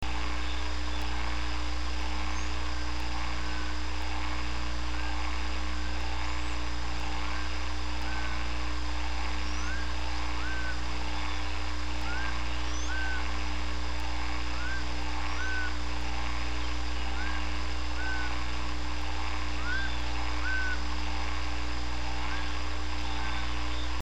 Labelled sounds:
Laughing Falcon (Herpetotheres cachinnans)
- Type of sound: song
- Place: Praia do Gamela, Sirinhaém, Pernambuco, Brazil
- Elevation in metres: 0
- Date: 2004-02-25 9:30